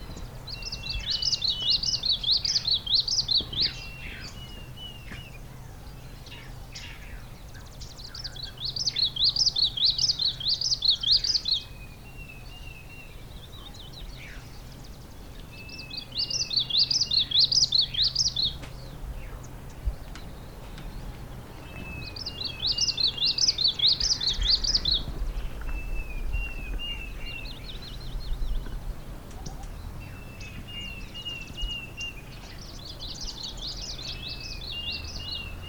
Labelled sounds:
Red-faced Crombec (Sylvietta whytii)
- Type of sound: song
- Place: Ndutu Kati Kati Camp, Tanzania
- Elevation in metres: 1600
- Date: 2017-02-13 07:00